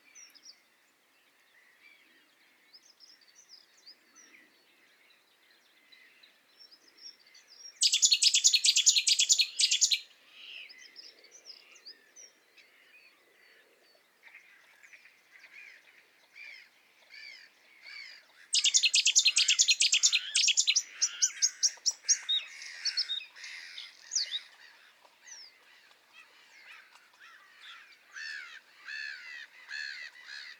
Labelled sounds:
Cetti's Warbler (Cettia cetti)
- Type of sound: song
- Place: Bernissart, Hainaut, Wallonie, Belgium
- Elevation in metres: 20
- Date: 2020-03-19 08:30